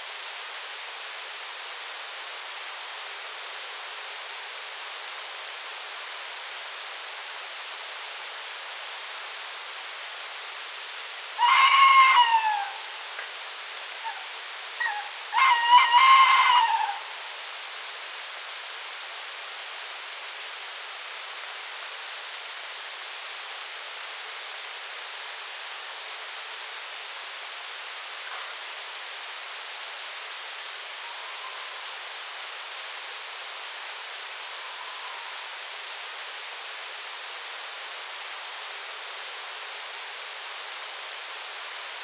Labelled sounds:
Tawny Owl (Strix aluco)
- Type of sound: song